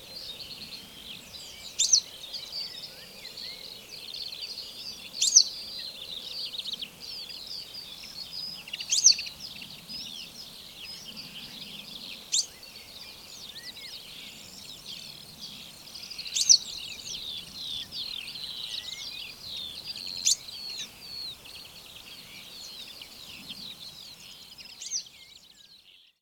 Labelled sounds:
Western Yellow Wagtail (Motacilla flava)
- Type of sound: call